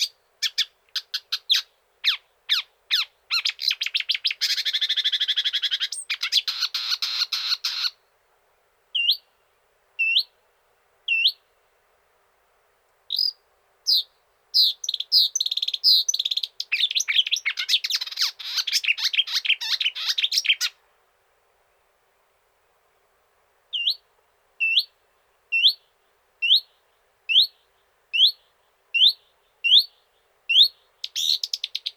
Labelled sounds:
Marsh Warbler (Acrocephalus palustris)
- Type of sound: song